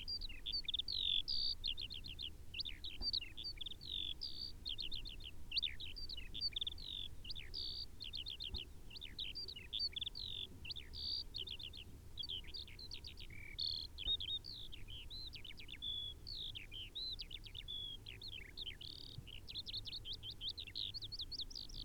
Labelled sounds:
Eurasian Skylark (Alauda arvensis)
- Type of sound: song